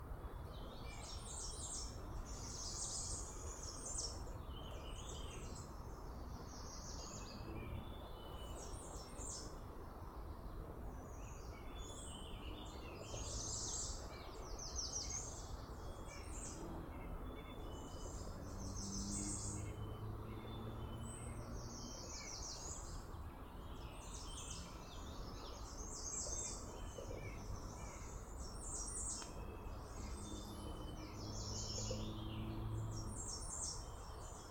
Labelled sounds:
American Redstart (Setophaga ruticilla)
- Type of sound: song
- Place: Minnesota Valley NWR, Old Cedar Ave Bridge, Hennepin, Minnesota, United States
- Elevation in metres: 220
- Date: 2020-07-03 08:30